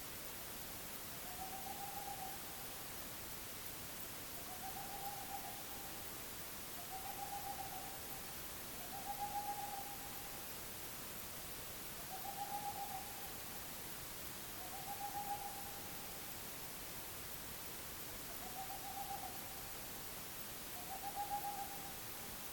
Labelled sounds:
Boreal Owl (Aegolius funereus)